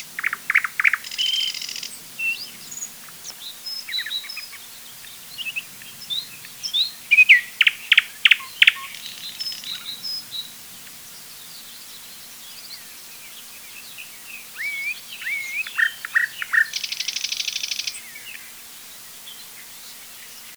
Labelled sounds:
Thrush Nightingale (Luscinia luscinia)
- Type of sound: song